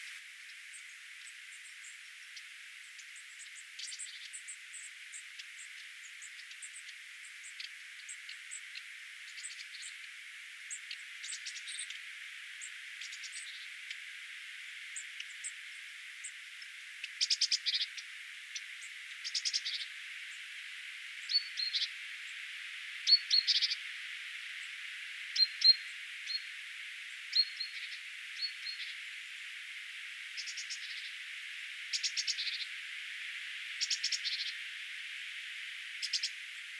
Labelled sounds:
Great Tit (Parus major)
- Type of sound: call
- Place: Siebentischwald, Augsburg, Bavarian Swabia, Bavaria(katta 1), Germany
- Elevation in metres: 500
- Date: 2016-02-10 12:00